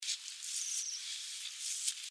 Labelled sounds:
Bohemian Waxwing (Bombycilla garrulus)
- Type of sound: flight call
- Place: Police, Western Pomerania, Poland
- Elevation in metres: 0
- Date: 2020-01-11 12:30
- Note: one bird flying